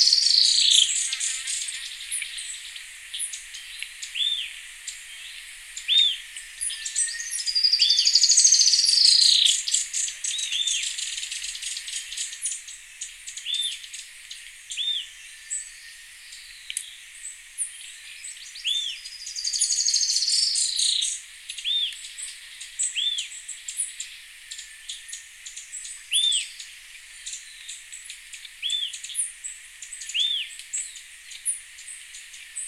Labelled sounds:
Pale-legged Warbler (Myiothlypis signata)
- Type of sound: duet